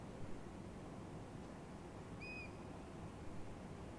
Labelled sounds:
European Golden Plover (Pluvialis apricaria)
- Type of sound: nocturnal flight call
- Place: Amersfoort, Amersfoort, Utrecht, Netherlands
- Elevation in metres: 10
- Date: 2021-08-04 01:30